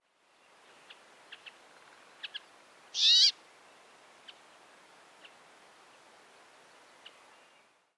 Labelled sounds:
Brambling (Fringilla montifringilla)
- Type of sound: flight call
- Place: Vihtra, Põhja-Pärnumaa Rural Municipality, Pärnu County, Estonia
- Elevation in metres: 30
- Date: 2022-04-22 06:30